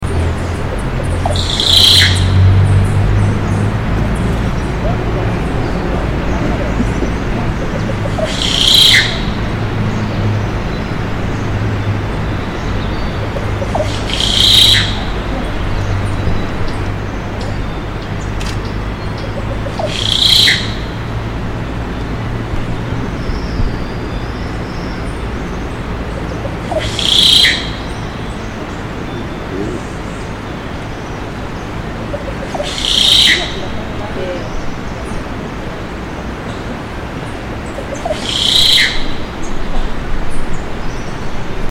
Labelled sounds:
Dusky-green Oropendola (Psarocolius atrovirens)
- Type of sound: song
- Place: Machu Picchu, Cuzco, Peru
- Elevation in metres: 2000
- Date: 2008-09-25 10:00